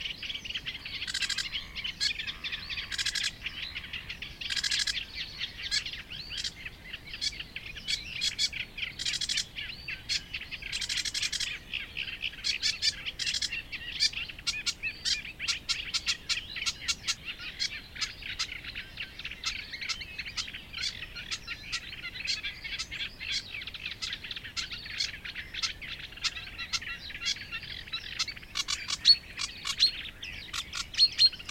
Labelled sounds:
Sedge Warbler (Acrocephalus schoenobaenus)
- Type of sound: song